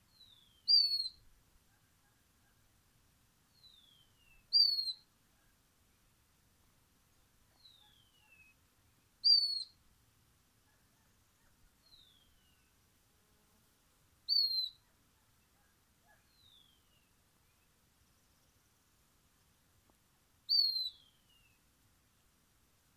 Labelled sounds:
Northern Beardless Tyrannulet (Camptostoma imberbe)
- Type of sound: call